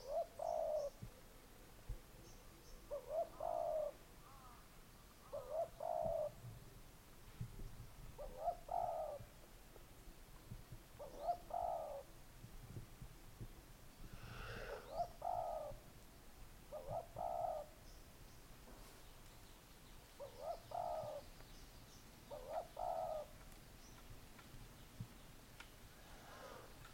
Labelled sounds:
Spotted Dove (Spilopelia chinensis)
- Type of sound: song